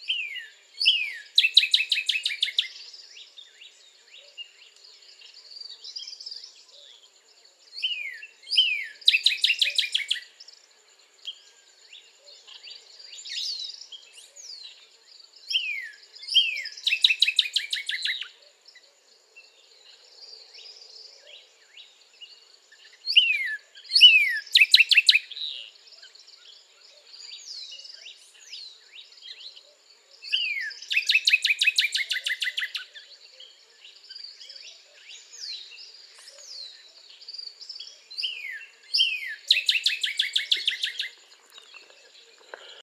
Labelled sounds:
Northern Cardinal (Cardinalis cardinalis)
- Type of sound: song